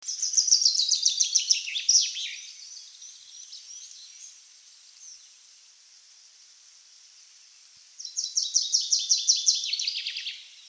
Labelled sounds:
Common Chaffinch (Fringilla coelebs)
- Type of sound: song
- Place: Ruotila, Kouvola, Kymenlaakso, Finland
- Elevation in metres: 40
- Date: 2013-06-21 08:15